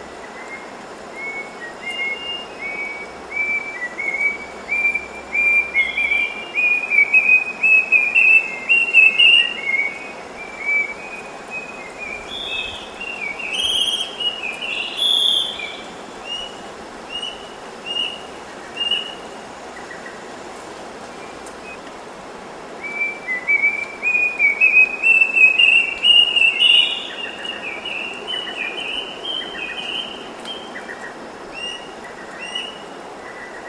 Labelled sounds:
Brush Cuckoo (Cacomantis variolosus)
- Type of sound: song